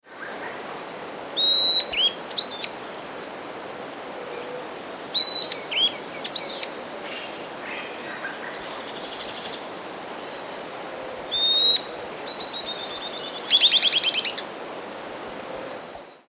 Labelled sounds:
Southern Beardless Tyrannulet (Camptostoma obsoletum)
- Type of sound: song
- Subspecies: napaeum
- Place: Awala-Yalimapo, digue, French Guiana
- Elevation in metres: 2
- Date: 2006-02-28